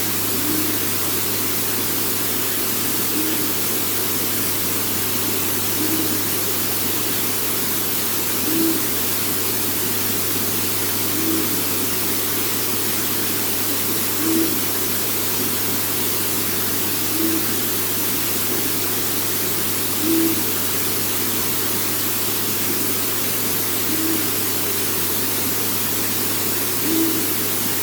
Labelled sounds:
Long-eared Owl (Asio otus)
- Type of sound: song